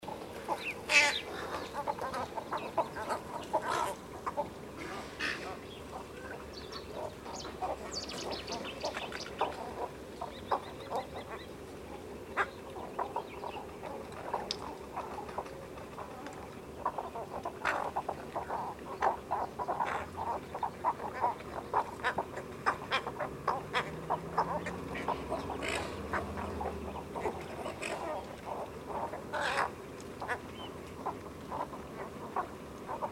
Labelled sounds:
Western Cattle Egret (Bubulcus ibis)
- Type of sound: call
- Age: adult, juvenile
- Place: Estany d'Ivars-Vilasana, El Pla d'Urgell, Catalunya, Spain
- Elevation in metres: 240
- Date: 2023-10-07 09:00
- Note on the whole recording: Roost